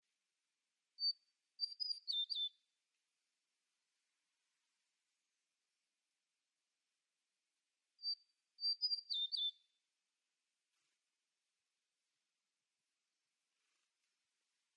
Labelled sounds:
Large-billed Leaf Warbler (Phylloscopus magnirostris)
- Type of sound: song
- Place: Wuling Shan Nature Reserve, Hebei Province, China
- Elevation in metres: 1660
- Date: 2013-05-26 17:30
- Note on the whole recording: Part of a longer recording. Scarce summer visitor that probably breeds (not proven) on this mountain north-east of Beijing. Up to eight singing birds have been logged here most summer's since the first encounter in May 2001. All my encounters have been in a narrow altitudinal band (1650-1750 metres)